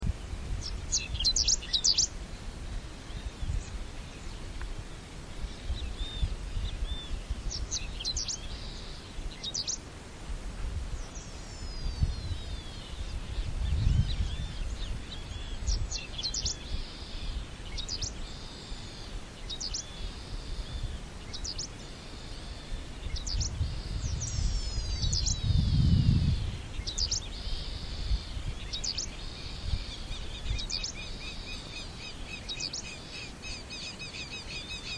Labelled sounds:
Correndera Pipit (Anthus correndera)
- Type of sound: song
- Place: Banhado do Maçarico region, Rio Grande, Rio Grande do Sul, Brazil
- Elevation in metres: 4
- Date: 2011-12-13 08:00